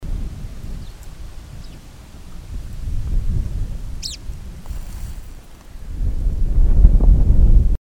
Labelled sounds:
Richard's Pipit (Anthus richardi)
- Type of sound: flight call
- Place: Chuping, Perlis, Perlis, Malaysia
- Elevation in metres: 50
- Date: 2013-12-21 07:30